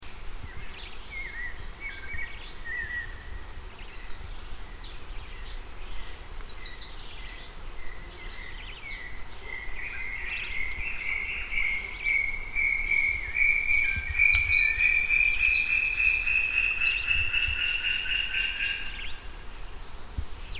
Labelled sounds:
Brown Tinamou (Crypturellus obsoletus)
- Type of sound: song
- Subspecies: obsoletus
- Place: Forestal Belga (Cruce Caballero), San Pedro, Misiones, Argentina
- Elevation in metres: 420
- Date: 2019-10-19 12:00
- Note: BLL534-28 "AVES ARGENTINAS/AOP Inventario"